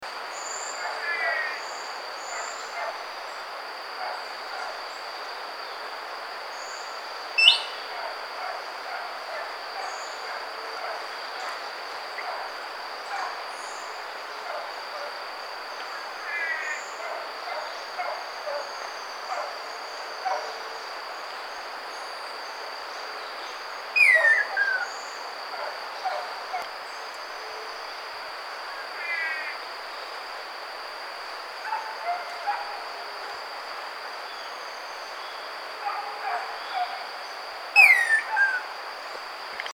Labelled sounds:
Long-tailed Manakin (Chiroxiphia linearis)
- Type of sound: call, song
- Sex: male
- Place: near La Concordia, Chiapas, Mexico
- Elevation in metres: 700
- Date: 2015-03-13 07:41